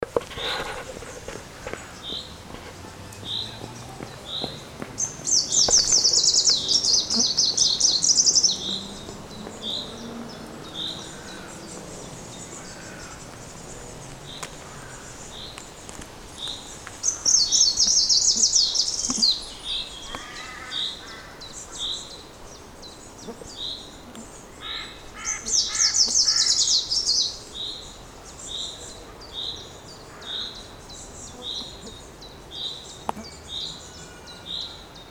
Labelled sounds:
Greenish Warbler (Phylloscopus trochiloides)
- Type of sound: song
- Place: Arkadia park, Mokotow district, Warsaw, Poland
- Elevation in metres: 100
- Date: 2012-06-07 14:00
- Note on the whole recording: song of a bird seen in city park